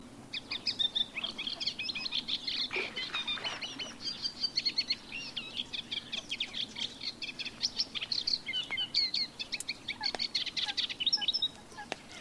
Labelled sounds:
Moustached Warbler (Acrocephalus melanopogon)
- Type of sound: song
- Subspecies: melanopogon
- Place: Mauguio, Hérault, Occitanie, France
- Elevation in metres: 0
- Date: 2019-04-17 17:00
- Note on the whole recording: Same bird as in XC467402